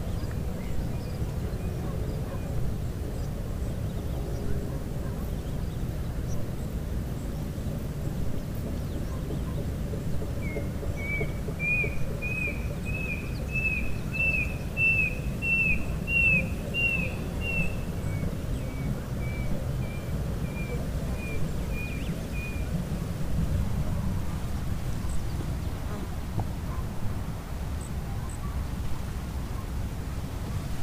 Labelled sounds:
Brushland Tinamou (Nothoprocta cinerascens)
- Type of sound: song